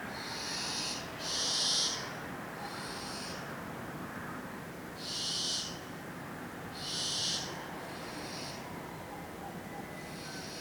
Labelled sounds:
Western Barn Owl (Tyto alba)